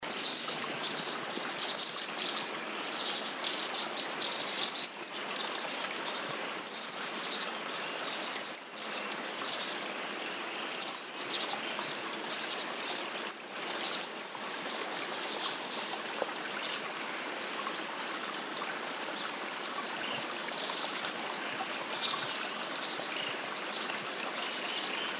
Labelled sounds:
White-crowned Forktail (Enicurus leschenaulti)
- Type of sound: call
- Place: near Dongzhai Nature Reserve, Henan Province, China
- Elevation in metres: 120
- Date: 2014-06-17 09:39